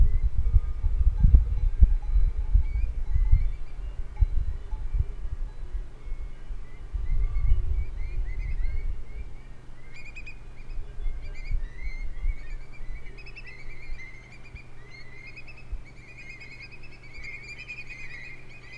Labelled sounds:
Eurasian Whimbrel (Numenius phaeopus)
- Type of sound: flight call
- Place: Col de Bretolet, Switzerland
- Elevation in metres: 1920
- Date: 2014-08-01 23:15
- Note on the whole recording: Unmodified recording of a nocturnally migrating group of Numenius phaeopus crossing the Col de Bretolet bird ringing station at almost 2000 m a.s.l. from East to West